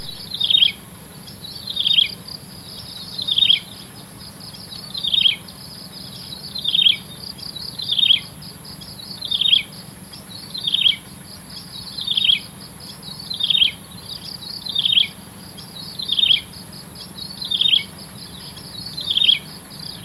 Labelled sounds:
Yellow-bellied Prinia (Prinia flaviventris)
- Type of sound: song
- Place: Pantai Trisik, Srandakan, Kabupaten Bantul, Daerah Istimewa Yogyakarta, Indonesia
- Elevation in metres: 0
- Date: 2015-04-05 08:30